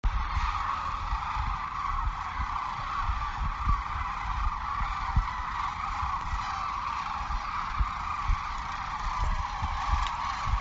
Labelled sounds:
Sandhill Crane (Antigone canadensis)
- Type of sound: call
- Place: Earlimart, Tulare County, California, United States
- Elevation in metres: 60
- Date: 2018-01-14 16:46
- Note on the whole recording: A group of 2000 sandhill cranes flew over me as they were returning to Pixley NWR ponds for the night